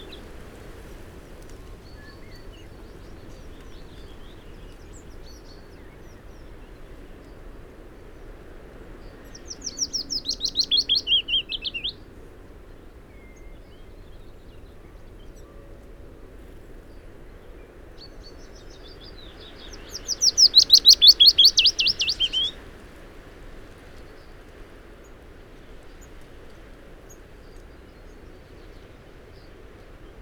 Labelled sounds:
Willow Warbler (Phylloscopus trochilus)
- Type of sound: song